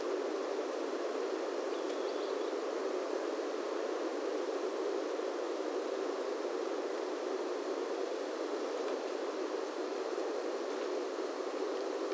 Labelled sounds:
Green Sandpiper (Tringa ochropus)
- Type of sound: flight call, nocturnal flight call
- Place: Avignon, Vaucluse, Provence-Alpes-Côte d'Azur, France
- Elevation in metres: 20
- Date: 2021-03-11 23:49